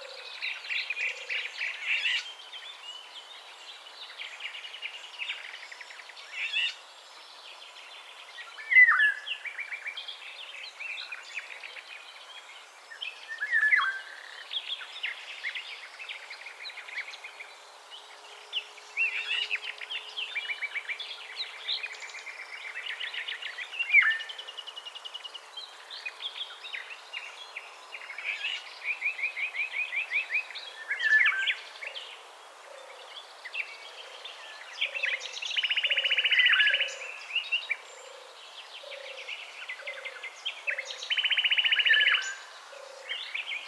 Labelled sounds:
Eurasian Golden Oriole (Oriolus oriolus)